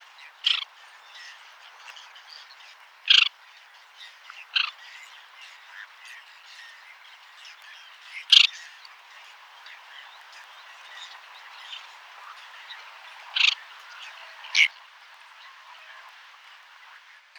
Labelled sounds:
White-winged Tern (Chlidonias leucopterus)
- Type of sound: flight call
- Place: Gorgova, Comuna Maliuc, Județul Tulcea, Romania
- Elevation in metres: 0
- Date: 2014-06-26 11:00